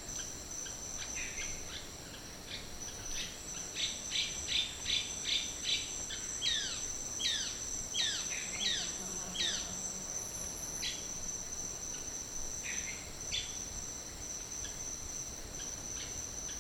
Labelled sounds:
Ochre-bellied Flycatcher (Mionectes oleagineus)